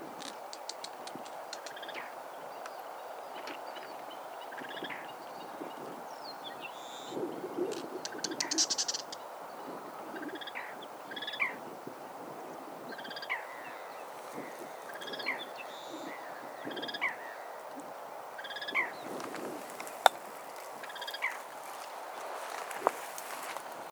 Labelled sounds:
Black Rail (Laterallus jamaicensis)
- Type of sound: song